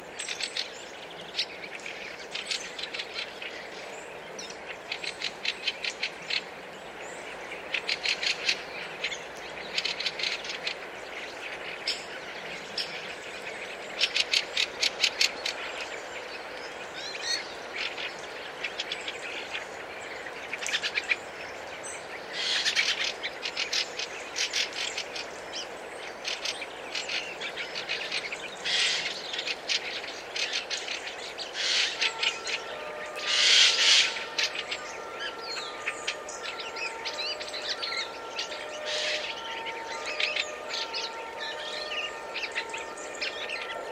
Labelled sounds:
Fieldfare (Turdus pilaris)
- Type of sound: call
- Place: Hauptfriedhof (near Frankfurt am Main), Darmstadt, Hessen, Germany
- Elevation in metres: 130
- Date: 2018-11-28 09:00
- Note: Calls from foraging flock (same flock as xc444119). Rec. high-pass-filtered and normalized. Urban surrounding: siren from emergency vehicle